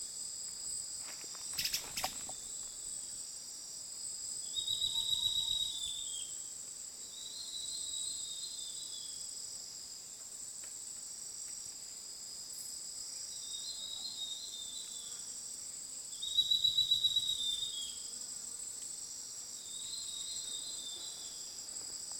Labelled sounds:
Ferruginous-backed Antbird (Myrmoderus ferrugineus)
- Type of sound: call, song
- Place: Saul, St Laurent Du Maroni, French Guiana
- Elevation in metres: 210
- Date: 2012-09-16 12:07